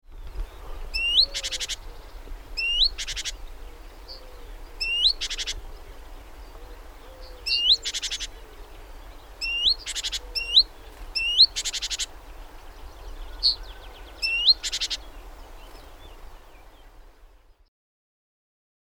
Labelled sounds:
Great Tit (Parus major)
- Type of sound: call
- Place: Gmina Szreńsk, mławski, mazowieckie, Poland
- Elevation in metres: 110
- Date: 2019-04-17 10:00